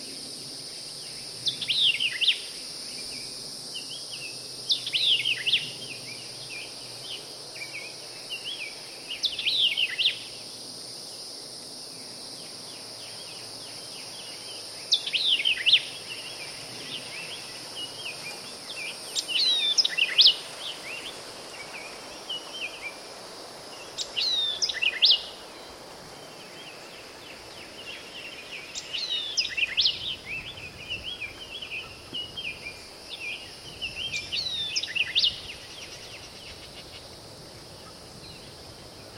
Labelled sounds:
White-eyed Vireo (Vireo griseus)
- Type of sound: song
- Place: Townsend, McIntosh, Georgia, United States
- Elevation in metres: 0
- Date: 2013-06-04 10:00
- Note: Sound raised to -6dB. Did not see the bird in scrubby habitat. Bird changed inflection in its song about half-way through this recording